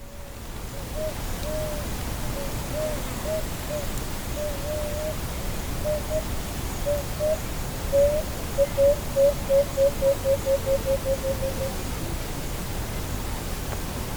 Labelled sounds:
Emerald-spotted Wood Dove (Turtur chalcospilos)
- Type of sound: song
- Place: Pioneer Lodge, Lusaka, Zambia
- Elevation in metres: 1200
- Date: 2013-03-03 09:45